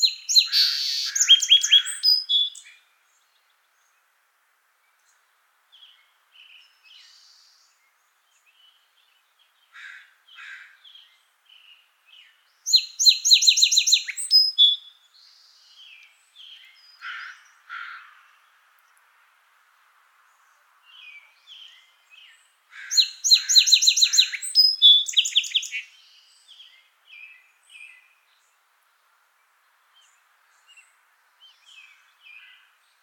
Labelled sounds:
Song Sparrow (Melospiza melodia)
- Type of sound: song